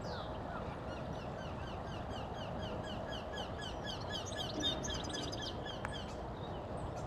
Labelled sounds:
Eurasian Wryneck (Jynx torquilla)
- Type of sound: song
- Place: Mykolaivs'kyi district, Lviv Oblast, Ukraine
- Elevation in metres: 260
- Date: 2023-04-19 18:00